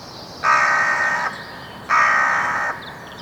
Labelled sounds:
Carrion Crow (Corvus corone)
- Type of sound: call
- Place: Baikal Ringing Station, Tankhoy, Irkutsk, Russian Federation
- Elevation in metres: 440
- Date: 2018-05-28